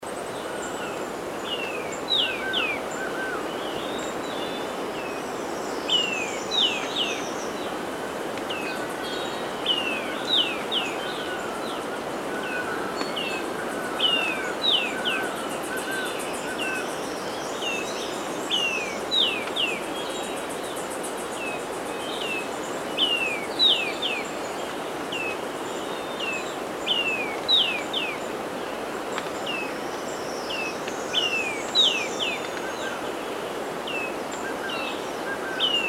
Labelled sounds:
Golden-faced Tyrannulet (Zimmerius chrysops)
- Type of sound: dawn song
- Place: Antioquia: Mesenia, Colombia
- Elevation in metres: 2300
- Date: 2004-08-22 06:05
- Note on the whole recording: Tape ref. B 214-231, 232-244